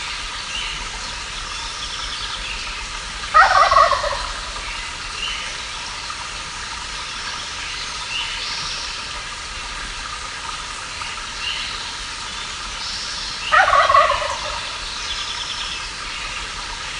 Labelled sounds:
Wild Turkey (Meleagris gallopavo)
- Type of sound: call
- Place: Oroville, Okanogan County, Washington, United States
- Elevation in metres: 1100
- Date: 2018-05-12 04:42
- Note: No modifications were made to this recording. It is an extract from an overnight recording in a remote mountainous region. Habitat is mixed conifer and deciduous forest intercut with grassland/sagebrush. The bird was not observed but this species has been seen in the general area